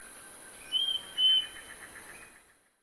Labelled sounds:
Green Hylia (Hylia prasina)
- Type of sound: song
- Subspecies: prasina
- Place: Nyonié, Estuaire, Gabon
- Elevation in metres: 50
- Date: 2019-08-31 09:00